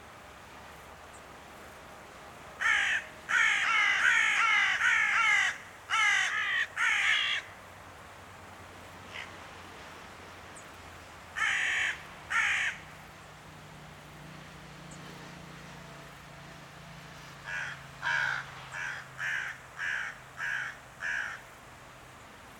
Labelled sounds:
Carrion Crow (Corvus corone)
- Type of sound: call